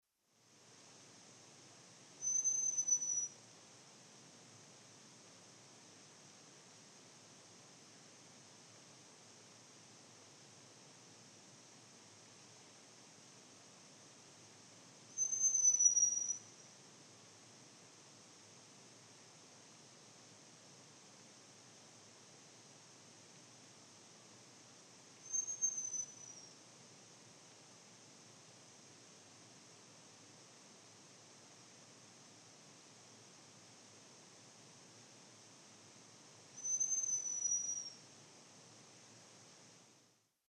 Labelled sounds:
Hazel Grouse (Tetrastes bonasia)
- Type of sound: song
- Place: Östervåla area, Uppland, Sweden
- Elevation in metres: 60
- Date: 2013-03-09 09:50